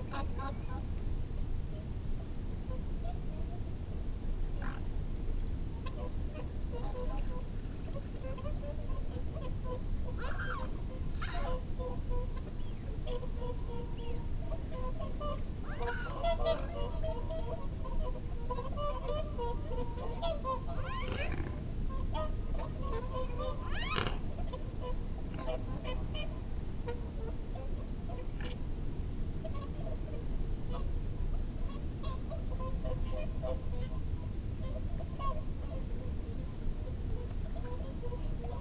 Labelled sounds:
Whooper Swan (Cygnus cygnus)